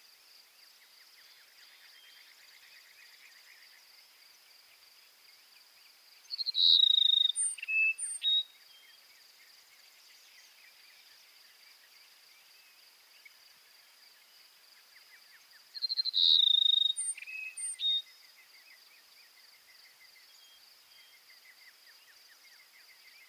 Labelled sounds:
Cassin's Sparrow (Peucaea cassinii)
- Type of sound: song